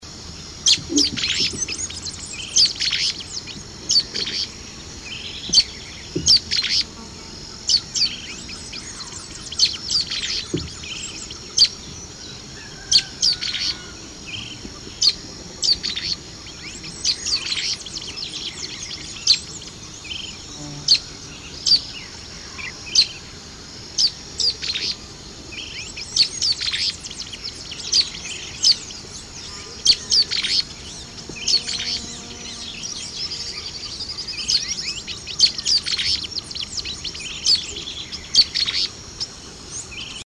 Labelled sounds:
Social Flycatcher (Myiozetetes similis)
- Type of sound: dawn song
- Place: Reserva Extrativista Alto Juruá. Foz do Breu, Brazil
- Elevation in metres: 240
- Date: 1999-10-01 05:34
- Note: In tree on river bank